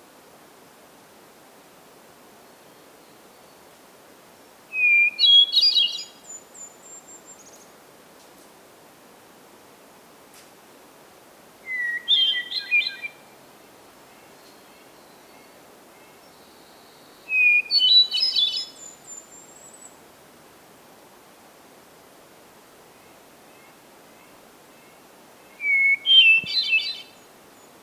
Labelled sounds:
Hermit Thrush (Catharus guttatus)
- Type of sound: song